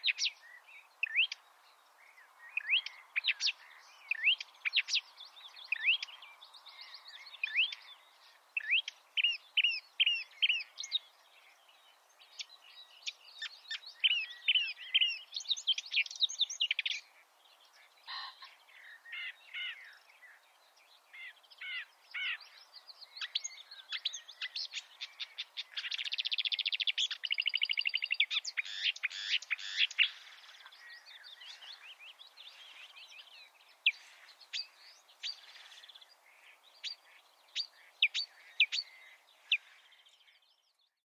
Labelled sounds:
Marsh Warbler (Acrocephalus palustris)
- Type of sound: song